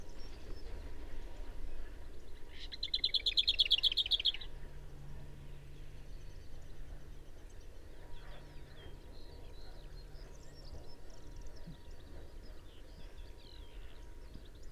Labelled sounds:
Lesser Whitethroat (Curruca curruca)
- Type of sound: song
- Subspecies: curruca
- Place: Ryedale District (near Helperthorpe), North Yorkshire, England, United Kingdom
- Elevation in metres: 80
- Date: 2023-05-09 07:06